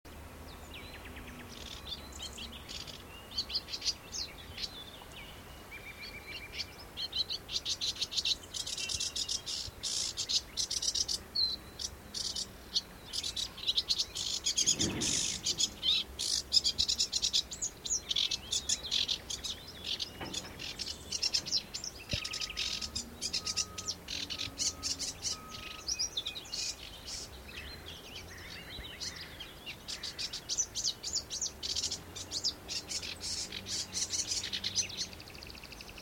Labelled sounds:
Sedge Warbler (Acrocephalus schoenobaenus)
- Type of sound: song
- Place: Oasi Lancone di Gussola, Cremona, Italy
- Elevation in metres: 20
- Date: 2010-04-22 08:00